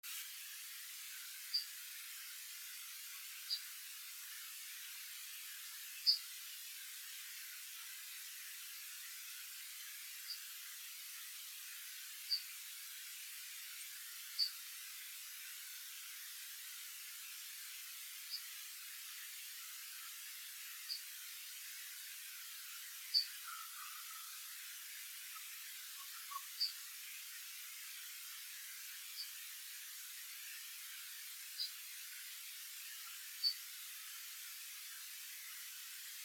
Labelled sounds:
Yellowhammer (Emberiza citrinella)
- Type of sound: call
- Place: Augsburg, Siebenbrunn, wagu.wis, Germany
- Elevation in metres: 500
- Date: 2017-04-21 19:00